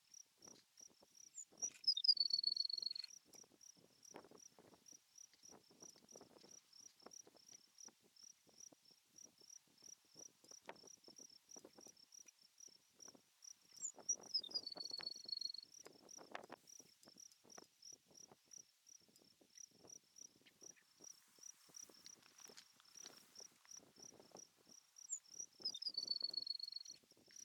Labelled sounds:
Baird's Sparrow (Centronyx bairdii)
- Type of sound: song
- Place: Soapstone Prairie Natural Area Pronghorn Loop, Larimer County, Colorado, United States
- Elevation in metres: 1900
- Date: 2016-07-13 09:00